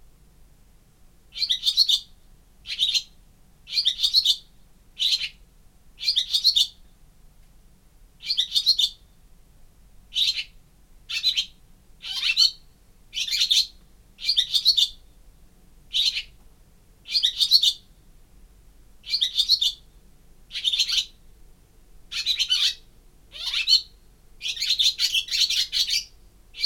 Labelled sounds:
Barn Swallow (Hirundo rustica)
- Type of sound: call